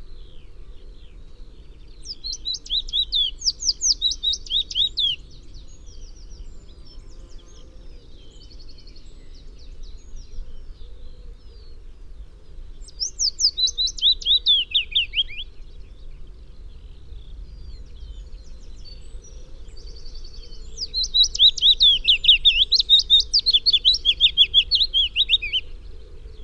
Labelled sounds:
Willow Warbler (Phylloscopus trochilus)
- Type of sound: song